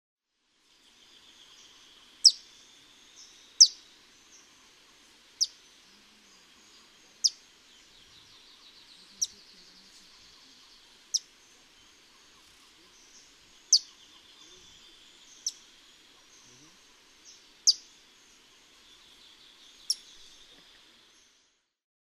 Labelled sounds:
Madagascar Pygmy Kingfisher (Corythornis madagascariensis)
- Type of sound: call
- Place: Ranomafana National Park, Fianarantsoa, Madagascar
- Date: 2012-10-22 06:00